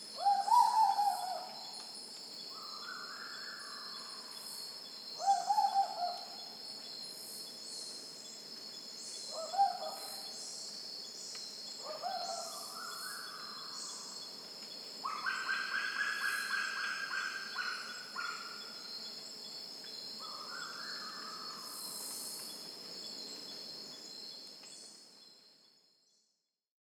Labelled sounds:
Black-billed Koel (Eudynamys melanorhynchus)
- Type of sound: call